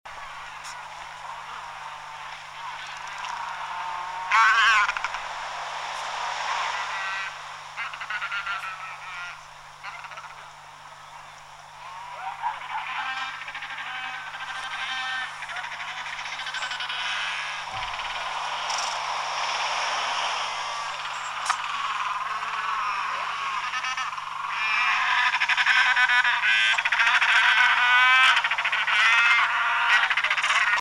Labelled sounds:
Royal Penguin (Eudyptes schlegeli)
- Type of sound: colony
- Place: Macquarie Island, Australia
- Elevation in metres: 10
- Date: 2000-11-29